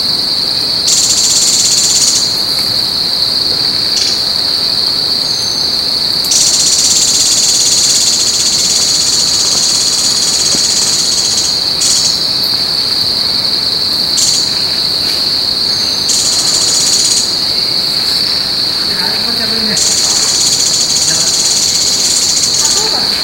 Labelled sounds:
Slaty-bellied Tesia (Tesia olivea)
- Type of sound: call
- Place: Powai Mukh No.1, Tinsukia, Assam, India
- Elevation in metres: 150
- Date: 2013-11-01 13:00